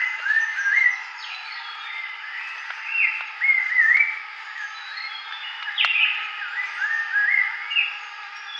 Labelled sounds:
Abbott's Babbler (Malacocincla abbotti)
- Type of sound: song
- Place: Phu Foi Lom, National Park, Tambon Thap Kung, Amphoe Nong Saeng, Chang Wat Udon Thani, Thailand
- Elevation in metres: 550
- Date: 2018-05-02 09:00